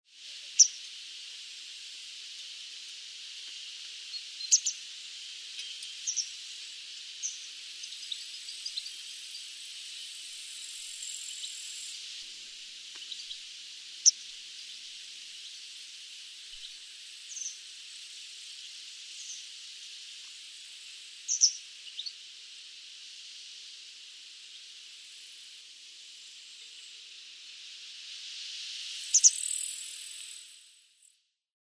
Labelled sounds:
Grey Wagtail (Motacilla cinerea)
- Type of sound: call, flight call
- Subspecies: cinerea
- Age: juvenile
- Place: Hačava, Košice - okolie, Košický kraj, Slovakia
- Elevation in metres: 600
- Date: 2020-08-07 11:00
- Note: Fledgling feed by adults